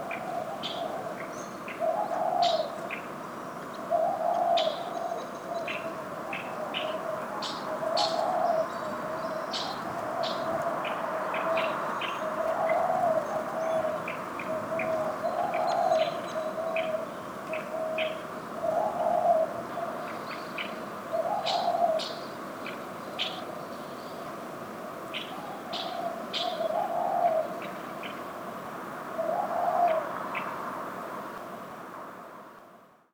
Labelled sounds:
Pale Thrush (Turdus pallidus)